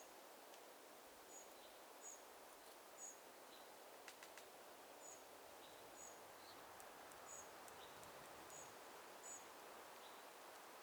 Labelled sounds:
Eurasian Wren (Troglodytes troglodytes)